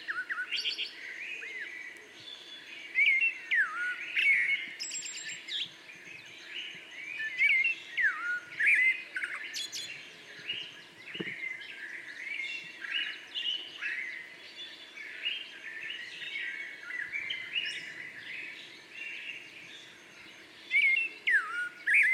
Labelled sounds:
Rufous-backed Thrush (Turdus rufopalliatus)
- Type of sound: song